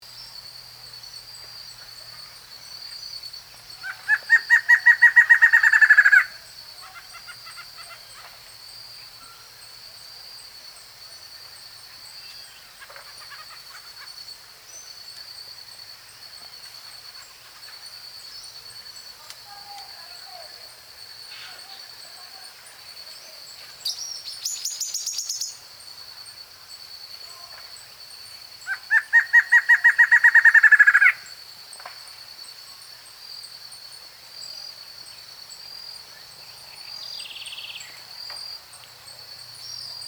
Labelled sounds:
Chestnut-backed Antshrike (Thamnophilus palliatus)
- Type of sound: song
- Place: Reserva Ecológica de Guapi Açu (REGUA), RJ, Brazil
- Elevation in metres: 30
- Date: 2017-08-24 08:00
- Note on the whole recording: Woodland edge near a wetland, about 10ft away